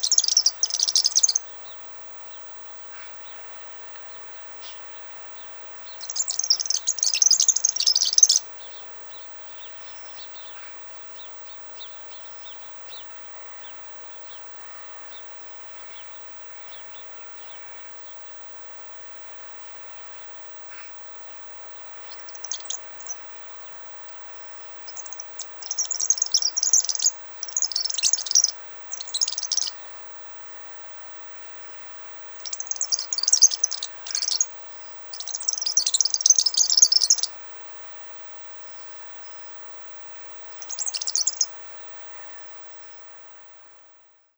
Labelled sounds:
Common Grasshopper Warbler (Locustella naevia)
- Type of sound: song